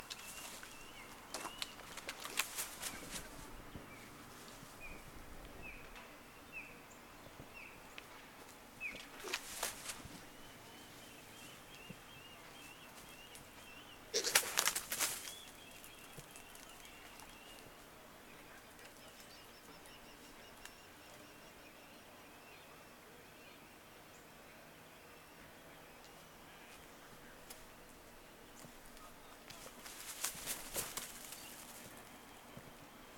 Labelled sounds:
Black Vulture (Coragyps atratus)
- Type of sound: Wingflaps and grunt at 00:14
- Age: adult, nestling
- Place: Flamingo Visitor Center, Everglades National Park, United States
- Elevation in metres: 0
- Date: 2023-04-03 08:30
- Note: Recorded with my ZOOM H5 Handy Recorder. High Pass Filter applied with Audacity Flamingo Visitor Center and there are 6 American Black Vultures and 10Turkey Vultures on the jetty. Wingflaps and grunt at 00:14